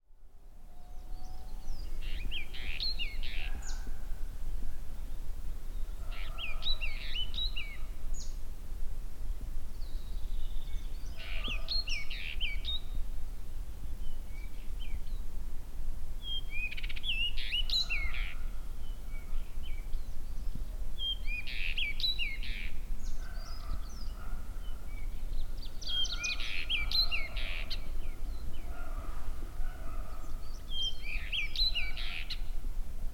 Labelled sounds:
Little Rock Thrush (Monticola rufocinereus)
- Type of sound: song
- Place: Al Soudah Waterfall, Saudi Arabia
- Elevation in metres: 2600
- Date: 2022-03-29 06:30